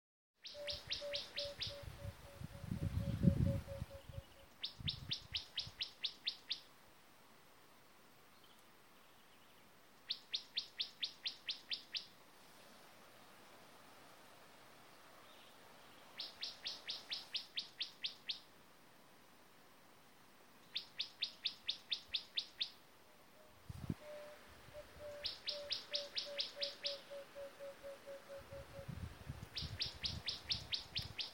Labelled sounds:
Emerald-spotted Wood Dove (Turtur chalcospilos)
- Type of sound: call
- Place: Kap River Nature Reserve, Western District, Eastern Cape, South Africa
- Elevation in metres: 90
- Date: 2016-09-29 11:00
- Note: The Green-backed camaroptera overpowers the sound clip as the wood dove was further away but the wood dove can be clearly heard with its distiinct call